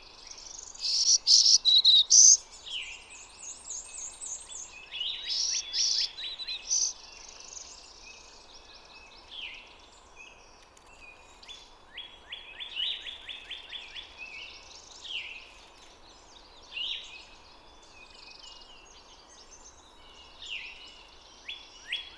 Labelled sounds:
Black-throated Green Warbler (Setophaga virens)